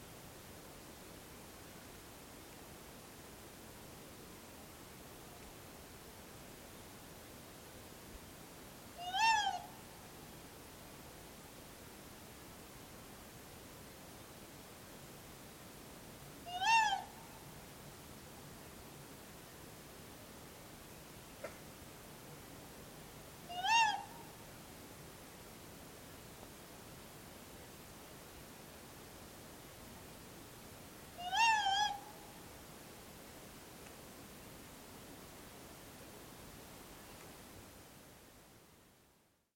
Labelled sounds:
Boreal Owl (Aegolius funereus)
- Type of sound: call